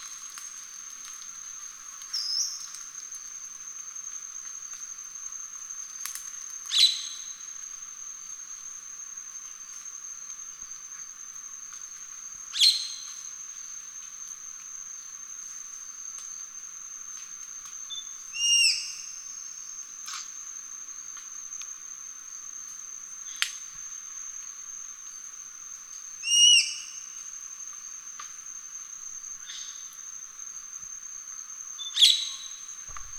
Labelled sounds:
Scaly-headed Parrot (Pionus maximiliani)
- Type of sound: call
- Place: Taquara - Belmonte, Bahia, Brazil
- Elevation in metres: 220
- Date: 2018-08-13 06:00
- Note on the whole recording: FCF 2472